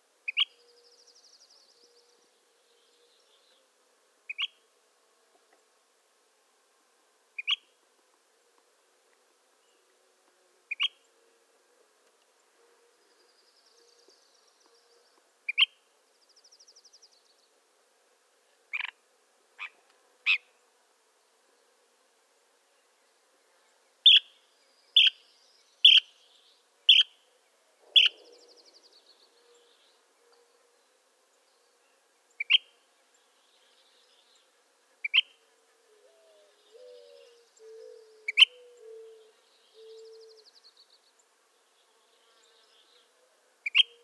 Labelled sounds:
Ash-throated Flycatcher (Myiarchus cinerascens)
- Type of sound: call